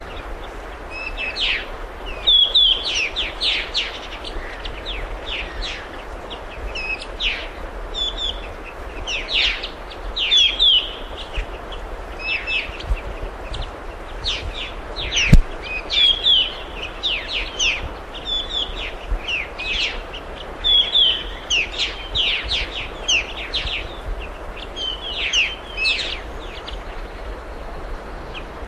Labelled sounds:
Grey-headed Parrotbill (Psittiparus gularis)
- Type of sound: song
- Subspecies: fokiensis
- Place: Pheasant Valley, Wuyuan, Jiangxi Province, China
- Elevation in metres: 90
- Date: 2011-12-23